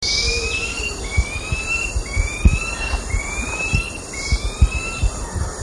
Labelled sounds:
Grey-capped Cicadabird (Edolisoma remotum)
- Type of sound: call
- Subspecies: saturatius
- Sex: male
- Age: adult
- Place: Buka LLG (near Malasang), North Bougainville District, Autonomous Region of Bougainville, Papua New Guinea
- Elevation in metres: 50
- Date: 2001-04-05 10:00
- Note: Good to see this one split